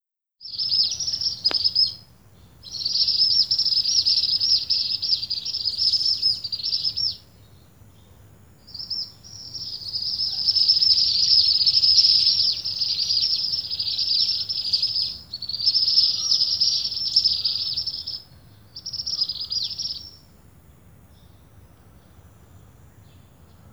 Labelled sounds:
Asian Palm Swift (Cypsiurus balasiensis)
- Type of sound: call
- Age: adult
- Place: Niathu Resort, Dimapur, Dimapur, Nagaland, India
- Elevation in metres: 180
- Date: 2020-03-01 08:00